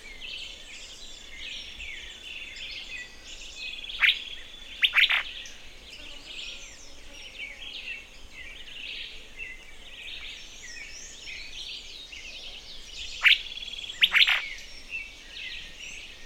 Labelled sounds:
Olivaceous Elaenia (Elaenia mesoleuca)
- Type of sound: song